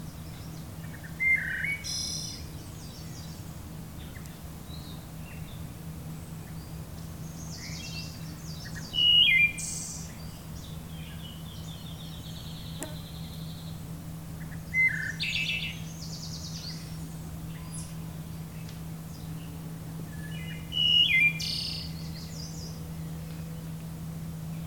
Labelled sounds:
Wood Thrush (Hylocichla mustelina)
- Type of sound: song
- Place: Ottawa, Ottawa Division, Ontario, Canada
- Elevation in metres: 60
- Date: 2016-06-04 14:00
- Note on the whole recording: Recorded with a tascam dr-05 from a gravel path running near some deeper woods